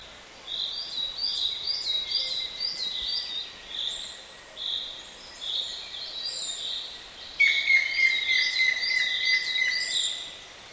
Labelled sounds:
Grey-headed Woodpecker (Picus canus)
- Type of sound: song
- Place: Aggtelek National park, Hungary
- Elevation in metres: 350
- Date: 2010-05-15 10:00